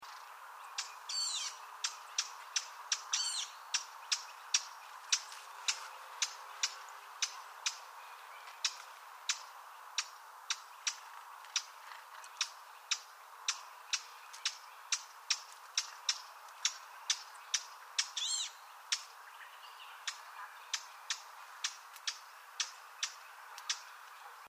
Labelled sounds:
Eurasian Blackcap (Sylvia atricapilla)
- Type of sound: alarm call, call
- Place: Els Plans, Can Jorba, Anoia, Catalunya, Spain
- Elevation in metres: 480
- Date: 2012-12-22 17:34
- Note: two types of calls